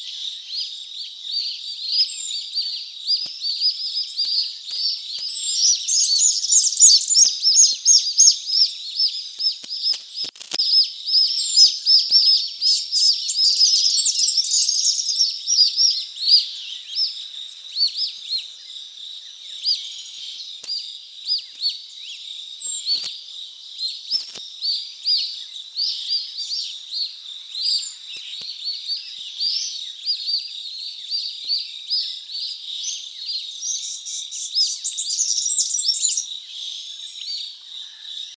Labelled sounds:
Alpine Swift (Tachymarptis melba)
- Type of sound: flight call